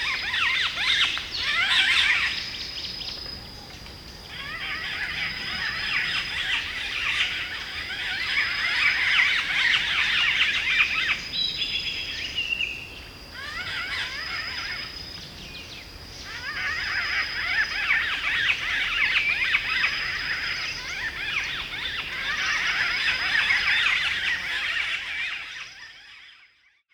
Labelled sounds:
Large Cuckooshrike (Coracina macei)
- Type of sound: song